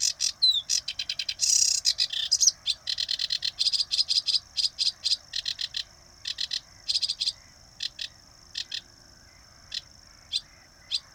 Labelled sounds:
Sedge Warbler (Acrocephalus schoenobaenus)
- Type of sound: song